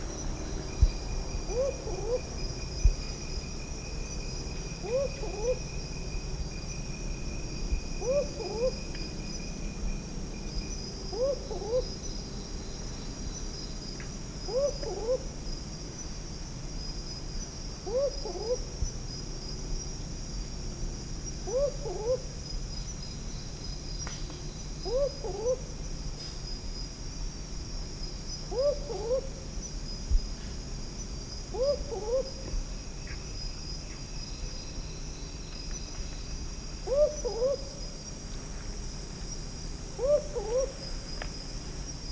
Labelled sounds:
Timor Boobook (Ninox fusca)
- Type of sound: song
- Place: Bipolo, Timor Barat, Indonesia
- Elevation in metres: 30
- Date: 2009-08-13 23:00